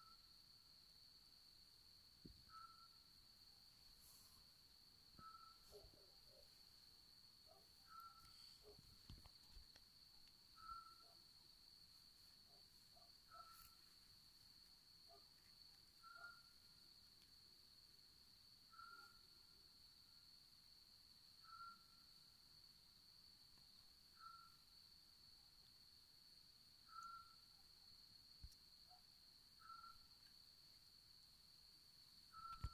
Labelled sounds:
Eurasian Scops Owl (Otus scops)
- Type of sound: call